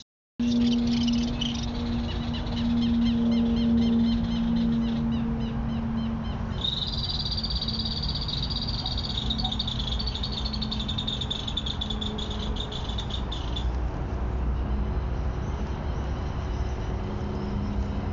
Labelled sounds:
Bogota Rail (Rallus semiplumbeus)
- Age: adult
- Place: Humedal Guaymaral (near Bogotá), Bogotá, Colombia
- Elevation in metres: 2500
- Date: 2021-03-15 08:30